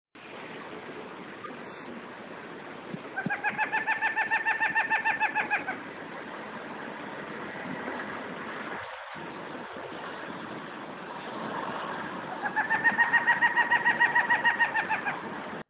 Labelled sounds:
Koepcke's Screech Owl (Megascops koepckeae)
- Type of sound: song
- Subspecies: koepckeae
- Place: Santiago de Surco, Lima, Lima Region, Peru
- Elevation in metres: 180
- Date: 2013-11-22 21:00